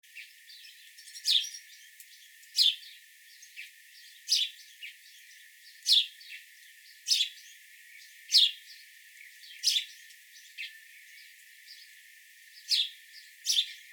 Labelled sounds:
House Sparrow (Passer domesticus)
- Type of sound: call, song
- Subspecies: bactrianus
- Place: Karaulbazar District, Bukhara Province, Uzbekistan
- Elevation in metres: 220
- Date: 2014-05-08 18:30